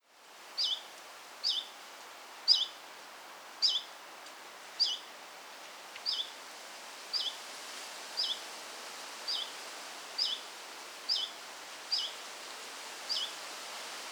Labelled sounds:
Common Chiffchaff (Phylloscopus collybita)
- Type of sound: sweeoo call
- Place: Saint-Victor-la-Coste, Gard, Occitanie, France
- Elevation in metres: 150
- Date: 2017-04-30 18:15
- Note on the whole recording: Maybe an alarm call. Same bird as XC385822, XC385823 and XC385826. High-pass filter (2000Hz, 6dB)